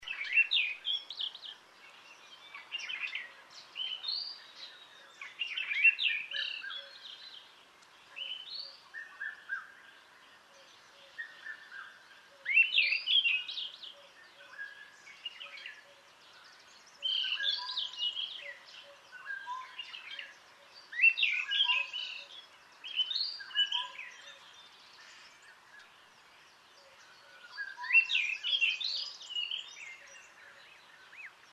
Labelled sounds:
Kurrichane Thrush (Turdus libonyana)
- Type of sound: song
- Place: Mkhuze Game Reserve, Kwazulu-Natal, South Africa
- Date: 2014-11-04 09:00